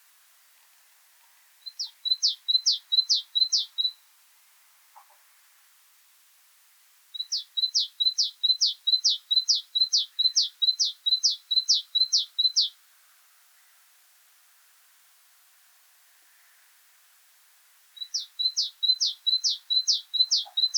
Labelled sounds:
Great Tit (Parus major)
- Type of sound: song
- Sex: male
- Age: adult
- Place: Nowy Sącz, Nowy Sącz, Małopolskie, Poland
- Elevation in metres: 280
- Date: 2021-04-02 14:00